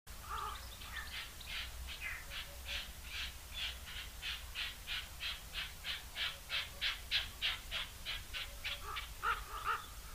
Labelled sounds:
Red-legged Partridge (Alectoris rufa)
- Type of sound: alarm call
- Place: la lantejuela, sevilla, andalucía, Spain
- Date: 2016-04-07